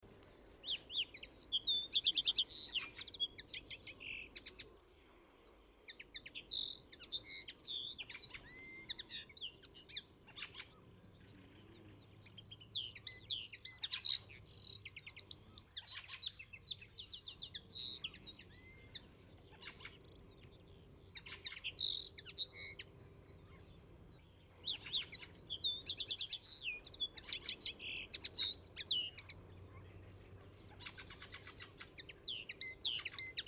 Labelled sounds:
Common Linnet (Linaria cannabina)
- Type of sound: song
- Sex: male
- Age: adult
- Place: Helgøya, Ringsaker, Hedmark, Norway
- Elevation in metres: 280
- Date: 2021-05-08 13:28